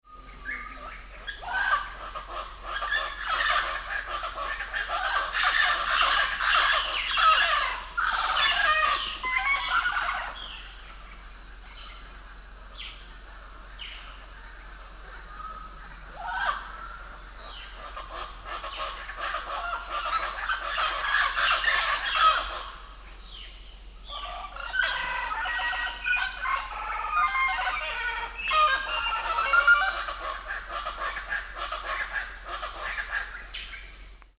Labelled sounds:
Southern Mealy Amazon (Amazona farinosa)
- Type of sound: call, song
- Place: Sachavacayoc Lodge, Tambopata, Peru
- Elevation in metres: 200
- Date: 2014-11-03 06:00